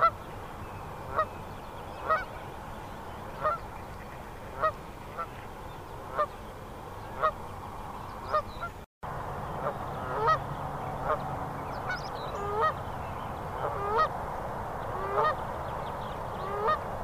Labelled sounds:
Canada Goose (Branta canadensis)
- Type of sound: song